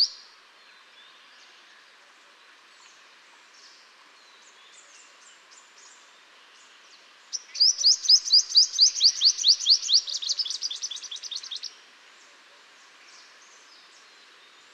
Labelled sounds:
Purple Sunbird (Cinnyris asiaticus)
- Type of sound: song